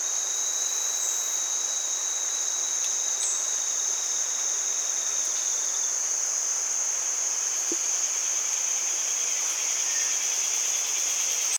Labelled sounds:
Semicollared Puffbird (Malacoptila semicincta)
- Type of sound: song